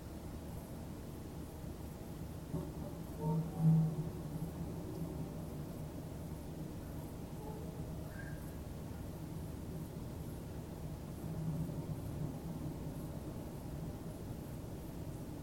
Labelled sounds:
Black-crowned Night Heron (Nycticorax nycticorax)
- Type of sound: nocturnal flight call